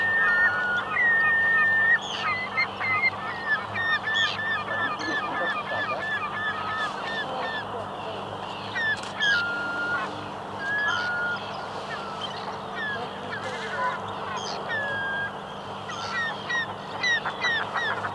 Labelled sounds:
Glaucous Gull (Larus hyperboreus)
- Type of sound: call, flight call, song
- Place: Grundarfjörður, Iceland
- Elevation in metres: 0
- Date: 2018-07-17 22:00